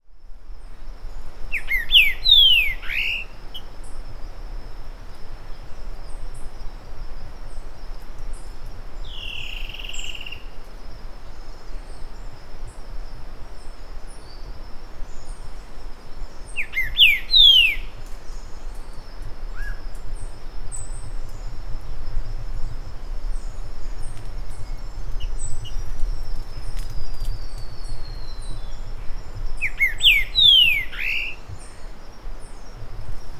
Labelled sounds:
Green-winged Saltator (Saltator similis)
- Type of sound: Notas, song
- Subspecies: similis
- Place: Candelaria, Misiónes, Argentina
- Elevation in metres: 180
- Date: 2015-05-30 11:30
- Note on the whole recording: Voz habitual y notas, marcando acústicamente su territorio. Posado desde un gajo a media altura en un enmarañado de cipós. Borde de selva. Parque Provincial Profundidad. Sur de Misiones, Arg